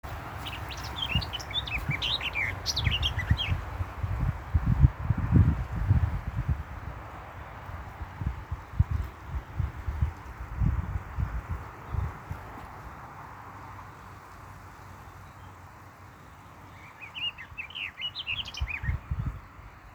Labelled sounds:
Garden Warbler (Sylvia borin)
- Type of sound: song
- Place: Ryptsjerk, Tytsjerksteradiel, Friesland, Netherlands
- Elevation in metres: 0
- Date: 2020-05-02 17:15